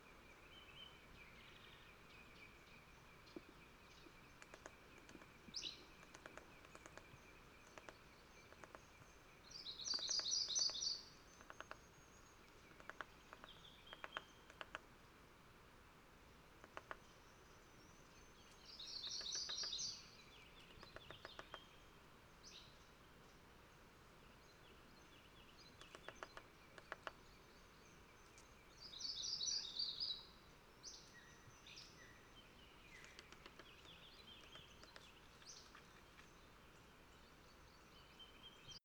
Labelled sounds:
Red-breasted Sapsucker (Sphyrapicus ruber)
- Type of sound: call